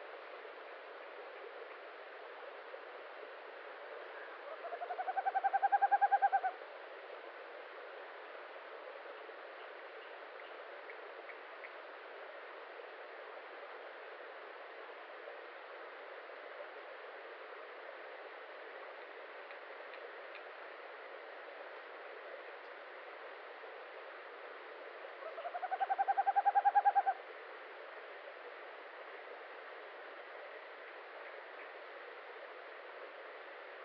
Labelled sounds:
'Santa Marta' Screech-Owl (Megascops sp)
- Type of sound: song